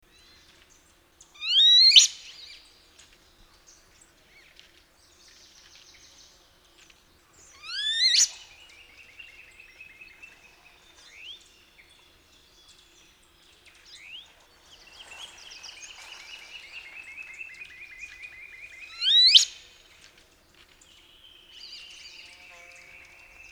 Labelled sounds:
Strong-billed Woodcreeper (Xiphocolaptes promeropirhynchus)
- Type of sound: call, song
- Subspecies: sclateri
- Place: Cerro San Felipe, Oaxaca, Mexico
- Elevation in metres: 2900
- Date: 2015-03-20 08:15
- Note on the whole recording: natural vocalization; calls from one of a pair of birds, with the other of the pair singing constantly in the background. The calling bird also gives an especially long song at 1:43. Both birds were moving at mid-height through tall pine forest with a dense understory, and appeared to be agitated though I was unable to determine the source of their agitation (no playback was used). The calling bird hard a notably shorter bill than the other individual